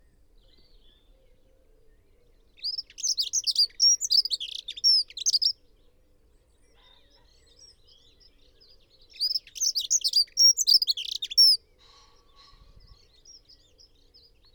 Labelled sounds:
Dunnock (Prunella modularis)
- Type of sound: song
- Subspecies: modularis
- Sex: male
- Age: adult
- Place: Ryedale District (near Helperthorpe), North Yorkshire, England, United Kingdom
- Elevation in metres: 80
- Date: 2020-04-04 06:11
- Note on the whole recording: Dunnock song ... dpa 4060s in parabolic to MixPre3 ... not filtered ... background noise